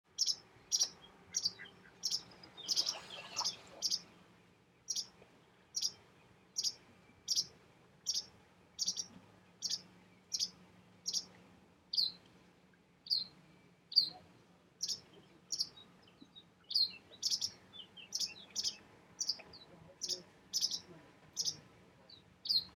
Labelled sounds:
White Wagtail (Motacilla alba)
- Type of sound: song
- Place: Brissago, Locarno, Ticino, Switzerland
- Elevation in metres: 220
- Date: 2017-05-26 20:00